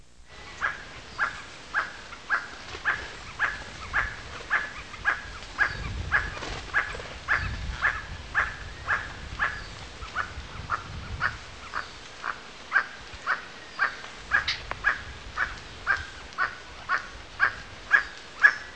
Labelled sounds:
Emerald Toucanet (Aulacorhynchus prasinus)
- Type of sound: song
- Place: Canyon del Sumidero, Chiapas, Mexico
- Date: 1998-11-25 07:00
- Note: ID certainty 100%. (Archiv. tape 71 side A track 23 seq. A)